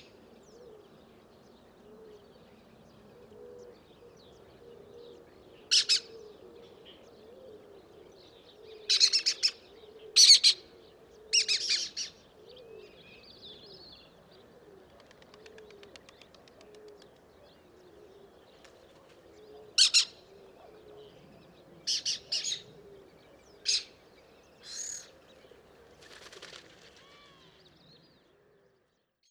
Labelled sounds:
Lesser Kestrel (Falco naumanni)
- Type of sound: call